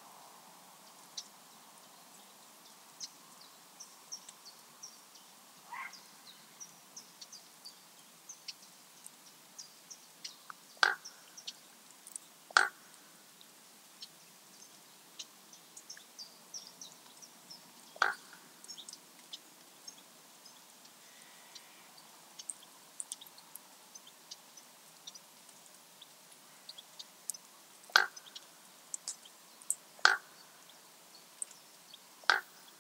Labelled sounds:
Northern Raven (Corvus corax)
- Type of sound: call